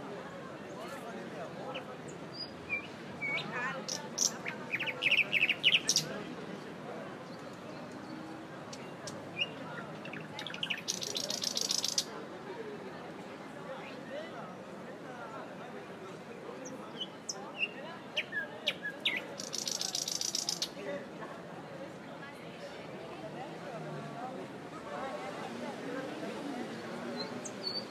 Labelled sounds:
Thrush Nightingale (Luscinia luscinia)
- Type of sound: song